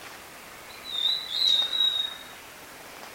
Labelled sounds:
Swynnerton's Robin (Swynnertonia swynnertoni)
- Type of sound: song
- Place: Suni camp, Chita Forest, southern Udzungwa Scarp, Tanzania
- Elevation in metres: 1502
- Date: 2019-07-08 07:09